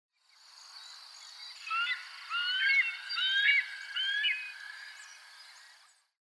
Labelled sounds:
Bald Eagle (Haliaeetus leucocephalus)
- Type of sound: call
- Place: River Lakes Conservation Area near Viera, Brevard Co, Florida, United States
- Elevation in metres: 0
- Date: 2011-11-30 07:53